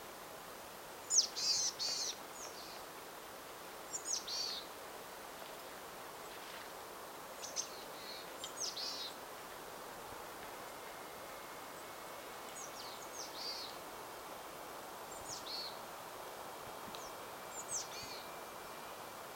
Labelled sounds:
Boreal Chickadee (Poecile hudsonicus)
- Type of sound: call